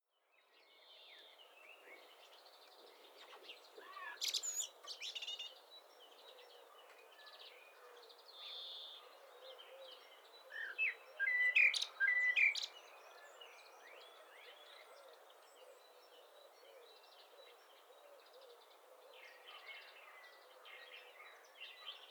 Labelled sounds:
Common Blackbird (Turdus merula)
- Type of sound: song
- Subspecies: merula
- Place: Hochdorf / Enz, Baden-Württemberg, Germany
- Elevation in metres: 360
- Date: 2022-03-20 08:02